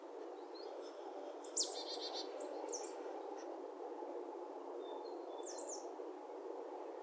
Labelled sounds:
Marsh Tit (Poecile palustris)
- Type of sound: call
- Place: Bobingen / Schwettinger -in Bayern, Germany
- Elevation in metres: 516
- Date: 2018-09-26